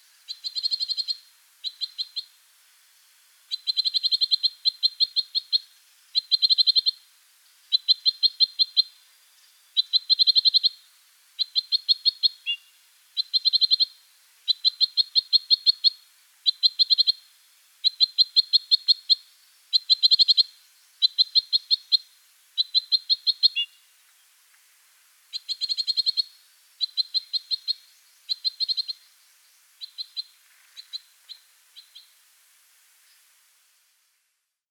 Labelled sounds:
Two-barred Crossbill (Loxia leucoptera)
- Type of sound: call